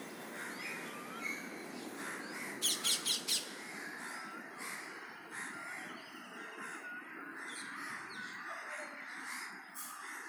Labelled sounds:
Asian Koel (Eudynamys scolopaceus)